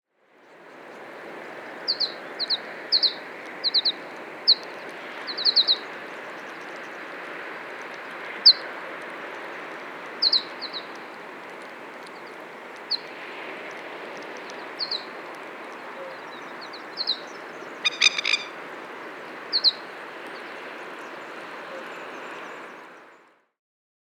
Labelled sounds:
New Holland Honeyeater (Phylidonyris novaehollandiae)
- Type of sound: call
- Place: Ansons Bay, Break O'Day Council, Tasmania, Australia
- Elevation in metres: 10
- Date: 2020-11-21 07:30